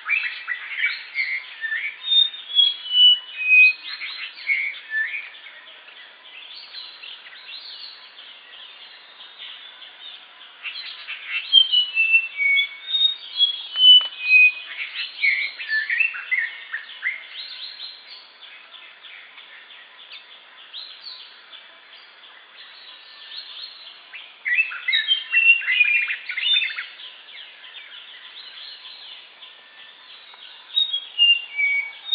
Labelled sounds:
Brown-throated Wattle-eye (Platysteira cyanea)
- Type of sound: song